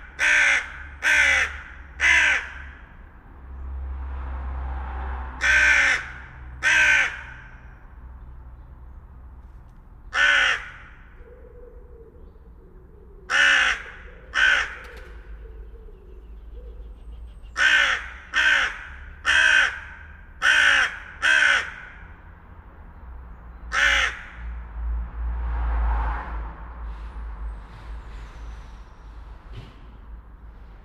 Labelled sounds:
Carrion Crow (Corvus corone)